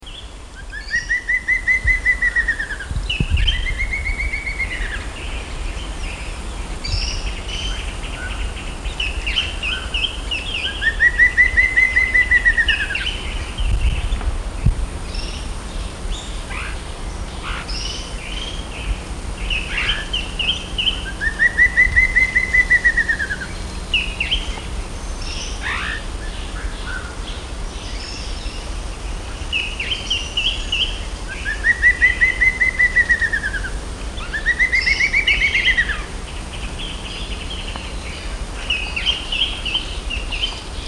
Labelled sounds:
Spot-breasted Antvireo (Dysithamnus stictothorax)
- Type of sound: song
- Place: Hotel do Ype, Itatiaia National Park, Brazil
- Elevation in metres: 2300
- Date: 2001-10-19 08:00